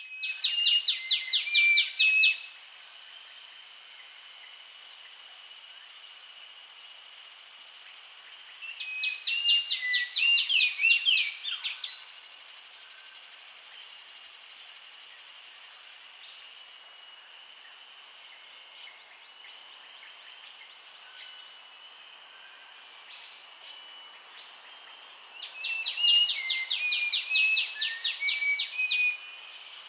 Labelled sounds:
Sooty-capped Babbler (Malacopteron affine)
- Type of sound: song
- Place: Lenggor, Mersing District (near Kahang), Johor, Malaysia
- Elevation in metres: 60
- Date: 2023-04-30 07:27